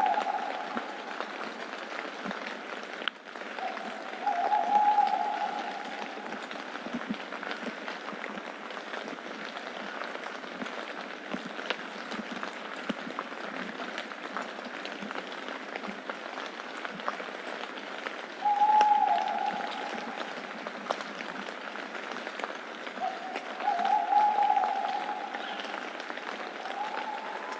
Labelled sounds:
Tawny Owl (Strix aluco)
- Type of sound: call